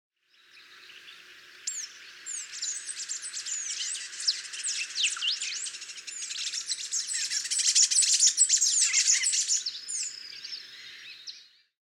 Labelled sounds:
Black-capped Warbling Finch (Microspingus melanoleucus)
- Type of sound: song
- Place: Taco Pozo, Chaco, Argentina
- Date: 2013-10-22 07:00